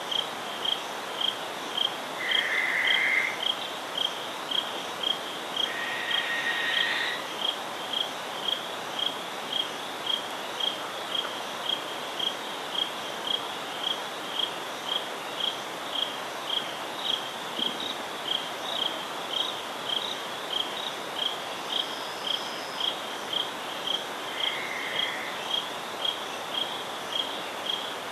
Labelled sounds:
Western Barn Owl (Tyto alba)
- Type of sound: call
- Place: Choma, Choma, Southern Province, Zambia
- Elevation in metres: 1400
- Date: 2016-12-16 04:00
- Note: Western Barn Owl heard calling at night in a farmyard with tall trees in summer